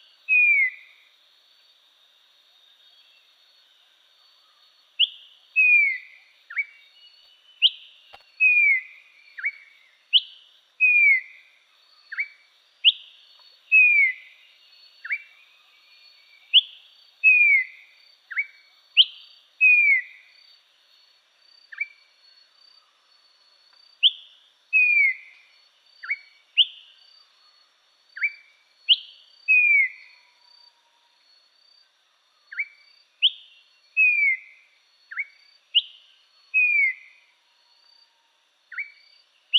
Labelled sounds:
Horsfield's Babbler (Malacocincla sepiaria)
- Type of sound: song